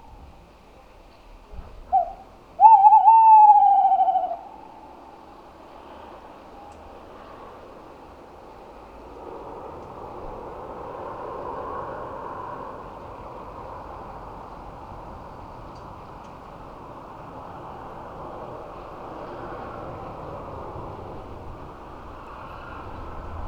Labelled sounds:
Tawny Owl (Strix aluco)
- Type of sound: song